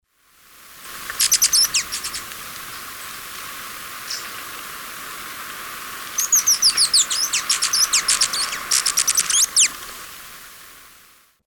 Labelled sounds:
Blue-mantled Thornbill (Chalcostigma stanleyi)
- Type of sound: call
- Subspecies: stanleyi
- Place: Cotopaxi: Hacienda Yanahurco, Ecuador
- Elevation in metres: 3600
- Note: Moore et al. 2013: Bird Sounds of Ecuador DVD 2 males